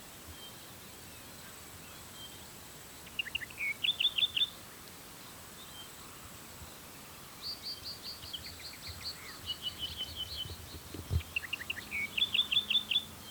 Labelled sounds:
African Yellow Warbler (Iduna natalensis)
- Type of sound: song
- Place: Howick, Indlovu DC, KwaZulu-Natal, South Africa
- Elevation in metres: 1300
- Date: 2018-12-24 17:00
- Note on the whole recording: Habitat was tall, moist grassland with some bramble thickets and other woody components in places, in a small valley in open grassland